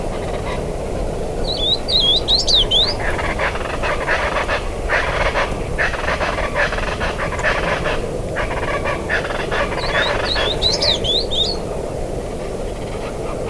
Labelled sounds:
Red-breasted Chat (Granatellus venustus)
- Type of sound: song
- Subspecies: venustus
- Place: Barra de Potosí, Petatlán, Guerrero, Mexico
- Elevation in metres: 10
- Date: 2021-12-14 09:00